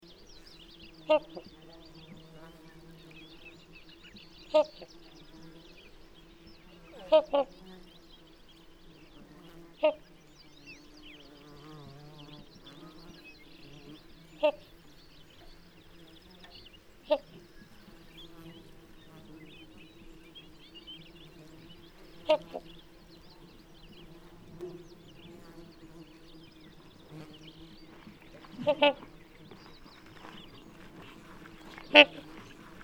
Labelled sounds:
Trumpeter Swan (Cygnus buccinator)
- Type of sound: call
- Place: Browns Lake, Beltrami Island State Forest, Lake of the Woods Co., Minnesota, United States
- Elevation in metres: 390
- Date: 2012-06-07 09:50
- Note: calls from a pair of birds on the water, given in mild alarm from my presence